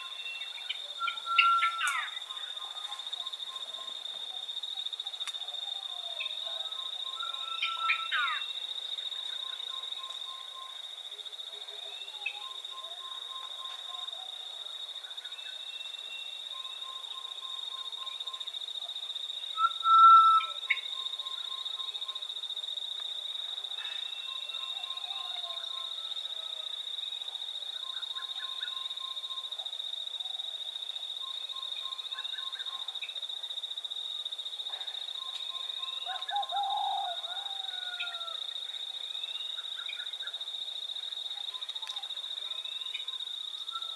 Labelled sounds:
Brown Illadopsis (Illadopsis fulvescens)